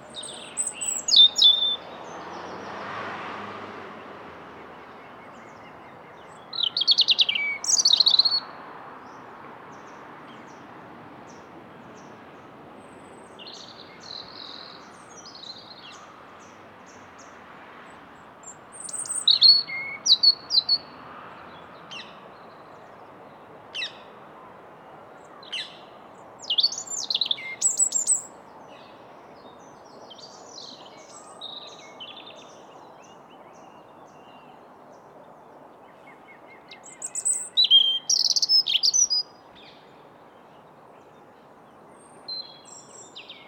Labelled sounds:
European Robin (Erithacus rubecula)
- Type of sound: song